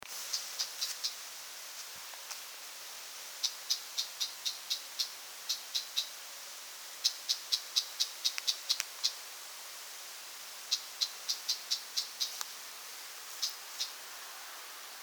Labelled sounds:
Red-backed Shrike (Lanius collurio)
- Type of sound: call
- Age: adult, uncertain
- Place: Gmina Słońsk (near Chyrzyno), Słubice County, Lubusz Voivodeship, Poland
- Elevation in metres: 10
- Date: 2022-07-09 19:00